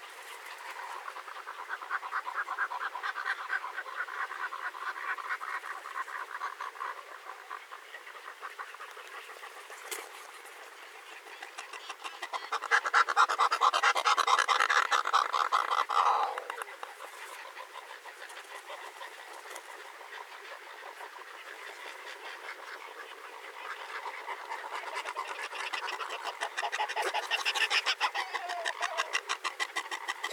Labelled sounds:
Antarctic Petrel (Thalassoica antarctica)